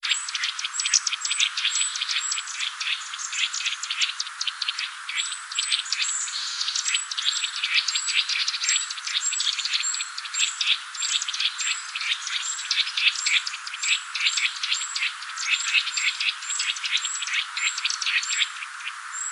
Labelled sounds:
Eurasian Nuthatch (Sitta europaea)
- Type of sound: excited(?) alarmcall
- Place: Augsburg, Siebentischwald, (ObgaWe), Germany
- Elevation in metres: 500
- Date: 2013-10-28 09:30
- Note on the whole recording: in mixed forest -- selected background "Regulus regulus" is XC152861